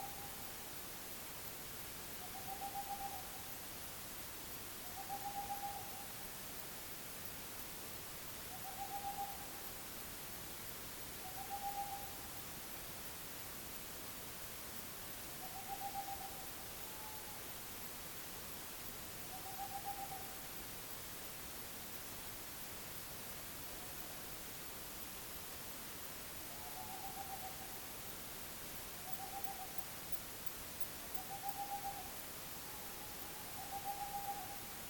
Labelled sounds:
Boreal Owl (Aegolius funereus)